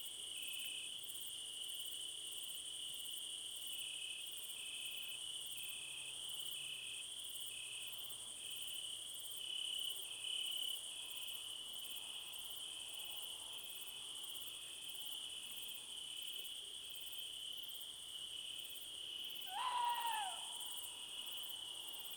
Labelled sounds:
Tawny Owl (Strix aluco)
- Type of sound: song